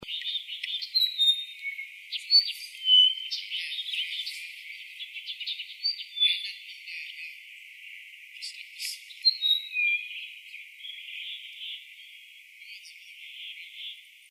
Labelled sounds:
Brown-throated Wattle-eye (Platysteira cyanea)
- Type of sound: song
- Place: Shai Hills, Ghana
- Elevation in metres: 80
- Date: 2012-02-23 07:30